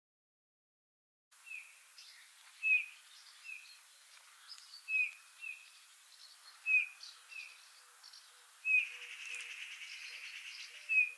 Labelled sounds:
Eurasian Bullfinch (Pyrrhula pyrrhula)
- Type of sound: call
- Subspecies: europaea
- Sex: female, male
- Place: Hagenheim/Hofstetten, near Landsberg am Lech, Oberbayern, Bayern, Germany
- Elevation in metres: 650
- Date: 2017-07-30 06:38
- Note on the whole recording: In the village a pair of Bullfinches, calling from nearer and farer away